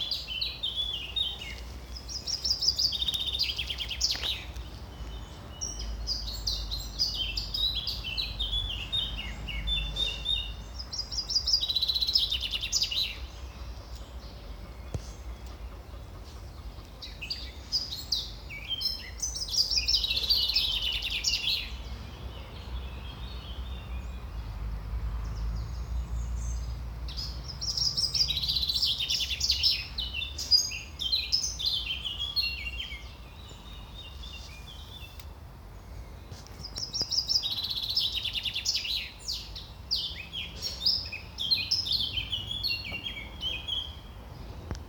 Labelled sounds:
Common Chaffinch (Fringilla coelebs)
- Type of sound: song